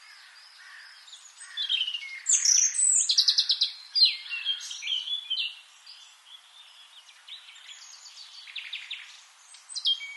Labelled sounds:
European Robin (Erithacus rubecula)
- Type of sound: song